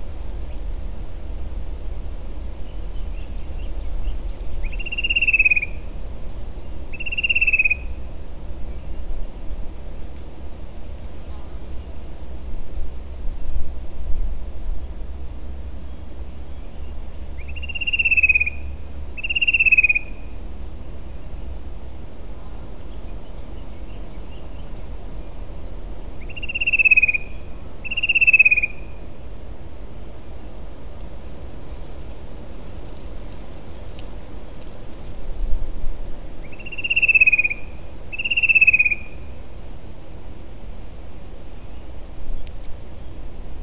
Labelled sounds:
Fan-tailed Cuckoo (Cacomantis flabelliformis)
- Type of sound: song